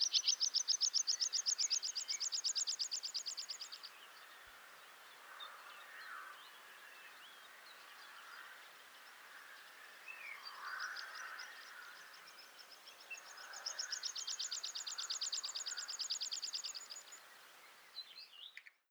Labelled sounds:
Meadow Pipit (Anthus pratensis)
- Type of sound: song